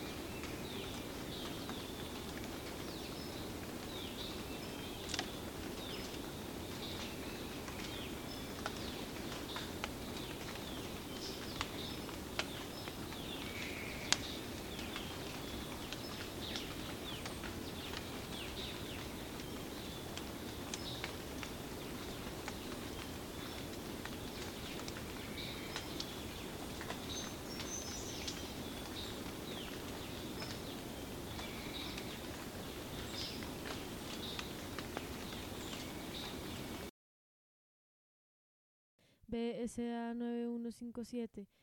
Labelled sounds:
White-capped Tanager (Sericossypha albocristata)